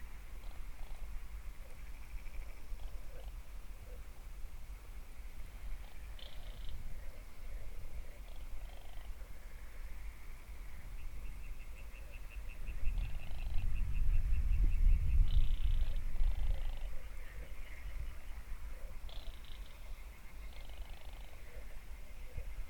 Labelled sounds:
Baillon's Crake (Zapornia pusilla)
- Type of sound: song